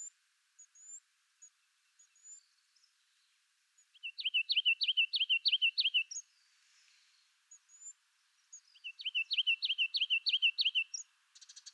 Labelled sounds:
Ruby-crowned Kinglet (Corthylio calendula)
- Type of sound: song